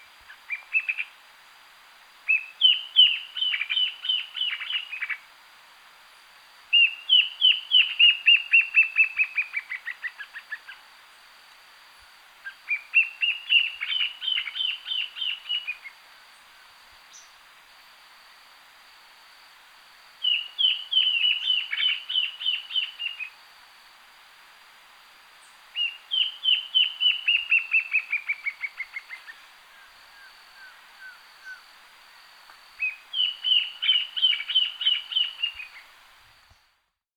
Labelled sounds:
Parker's Antbird (Cercomacroides parkeri)
- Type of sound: song